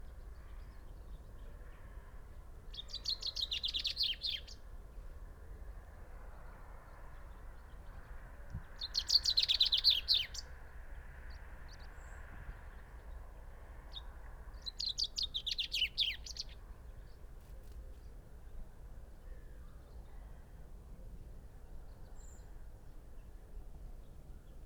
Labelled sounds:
Common Chaffinch (Fringilla coelebs)
- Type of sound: song
- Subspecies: coelebs
- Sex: male
- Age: adult
- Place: Ryedale District (near West Lutton), North Yorkshire, England, United Kingdom
- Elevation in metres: 90
- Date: 2020-02-05 07:46
- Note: Chaffinch song ... parabolic ... not filtered ... background noise